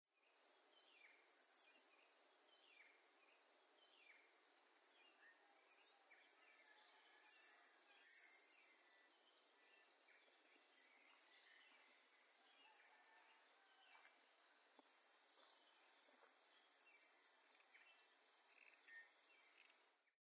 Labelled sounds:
Blue Dacnis (Dacnis cayana)
- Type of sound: call
- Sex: male
- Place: Mindo, Pichincha, Ecuador
- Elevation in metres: 1200
- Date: 2013-12-05 06:45